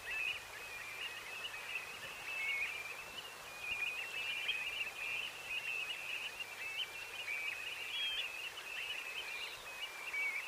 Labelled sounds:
Common Ringed Plover (Charadrius hiaticula)